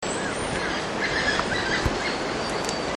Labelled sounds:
Sickle-winged Guan (Chamaepetes goudotii)
- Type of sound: alarm call
- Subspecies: rufiventris
- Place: Machu Picchu, Cuzco, Peru
- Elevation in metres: 2100
- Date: 2006-04-16 7:00